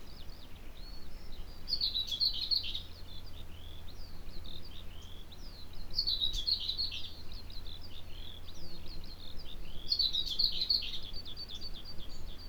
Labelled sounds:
Common Whitethroat (Curruca communis)
- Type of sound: song